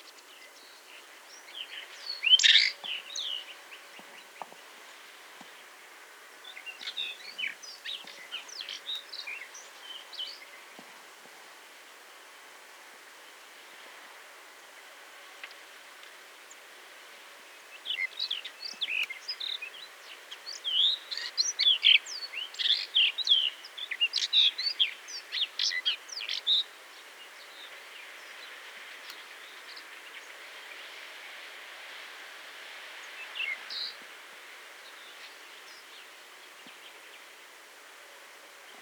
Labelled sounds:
Blue Rock Thrush (Monticola solitarius)
- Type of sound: song